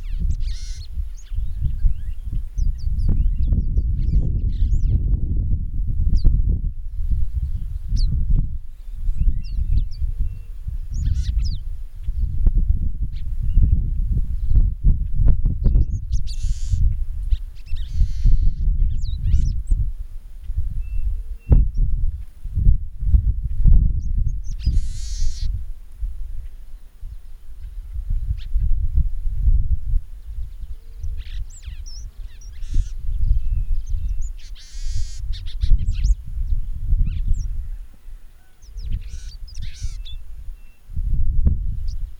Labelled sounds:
Red-breasted Blackbird (Leistes militaris)
- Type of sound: song